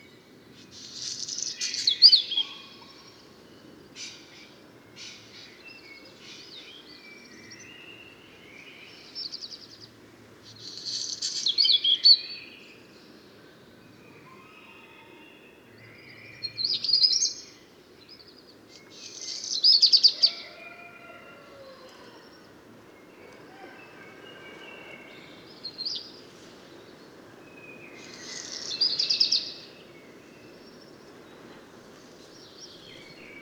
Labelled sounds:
Black Redstart (Phoenicurus ochruros)
- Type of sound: song